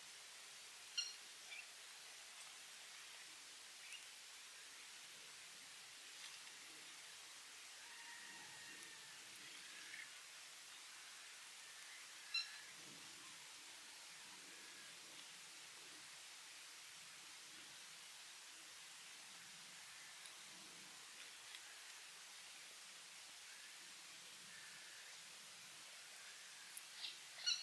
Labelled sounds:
Black-winged Stilt (Himantopus himantopus)
- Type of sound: call